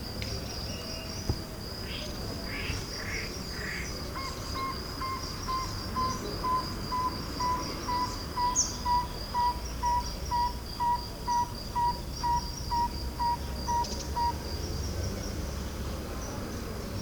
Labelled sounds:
Vieillot's Barbet (Lybius vieilloti)
- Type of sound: song
- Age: adult
- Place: University Campus, Maiduguri, Borno, Nigeria
- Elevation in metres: 340
- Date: 2020-10-27 07:30